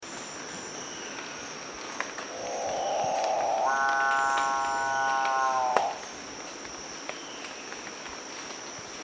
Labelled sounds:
Capuchinbird (Perissocephalus tricolor)
- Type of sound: song
- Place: 5km north of Pres. Figueiredo, AM, Brazil
- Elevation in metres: 90
- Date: 2019-08-15 06:00